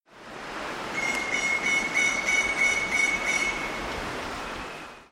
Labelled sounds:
Ringed Woodpecker (Celeus torquatus)
- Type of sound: call, song
- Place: Rio Grande forest reserve, Bolívar, Venezuela
- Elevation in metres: 160
- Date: 2015-02-07 08:30
- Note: This ID of this recording has not yet been independently confirmed Recorded at the Rio Grande River at Imataca Venezuela. Sounds like a Ringed Woodpecker but to many repetitions. Any idea what that could be or if the Ringed Woodpecker might do that?